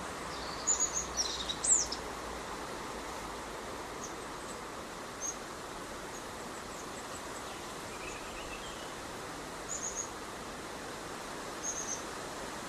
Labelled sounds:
European Crested Tit (Lophophanes cristatus)
- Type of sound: begging call